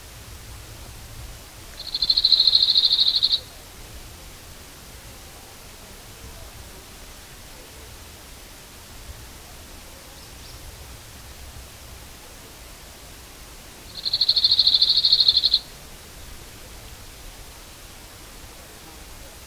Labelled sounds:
Cirl Bunting (Emberiza cirlus)
- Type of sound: song